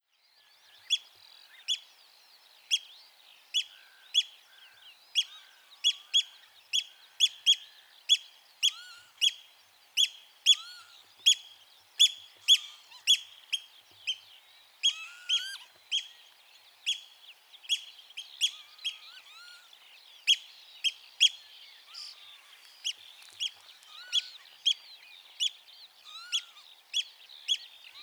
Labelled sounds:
Eurasian Oystercatcher (Haematopus ostralegus)
- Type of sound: alarm call
- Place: Coastal meadows near Põgari-Sassi, Estonia
- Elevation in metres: 0
- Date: 2021-06-04 08:00